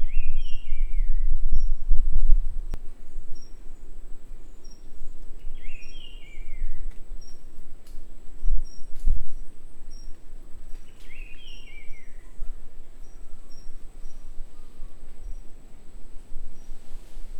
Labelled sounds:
Slate-colored Grosbeak (Saltator grossus)
- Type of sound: song